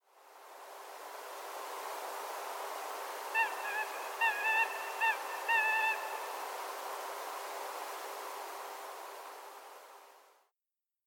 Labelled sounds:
Eurasian Coot (Fulica atra)
- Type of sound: nocturnal flight call
- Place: Stockholm, Stockholm Municipality, Stockholms län, Sweden
- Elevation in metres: 40
- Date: 2021-03-14 02:30